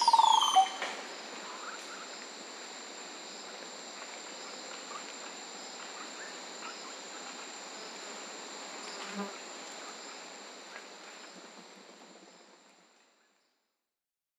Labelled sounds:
Green Oropendola (Psarocolius viridis)
- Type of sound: song